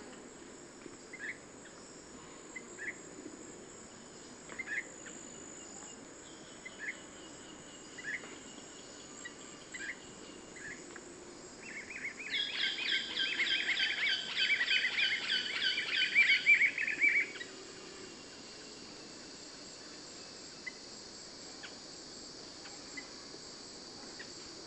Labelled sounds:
Northern Golden Bulbul (Hypsipetes longirostris)
- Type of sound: call